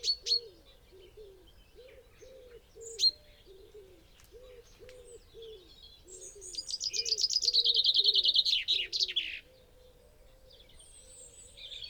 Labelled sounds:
Common Chaffinch (Fringilla coelebs)